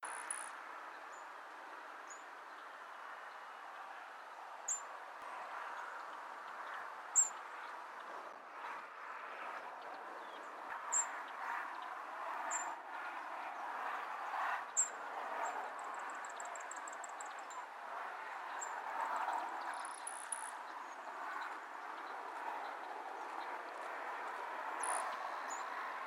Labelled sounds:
Yellow Bishop (Euplectes capensis)
- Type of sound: song
- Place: Makana Local Municipality (near Grahamstown), Western District, Eastern Cape, South Africa
- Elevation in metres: 650
- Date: 2020-02-25 08:00